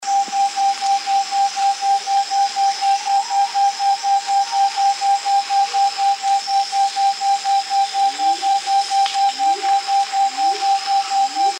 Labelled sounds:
Piping Bellbird (Ornorectes cristatus)
- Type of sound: song
- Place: Varirata National Park, National Capital District, Papua New Guinea
- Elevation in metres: 850
- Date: 1990-07-07 07:00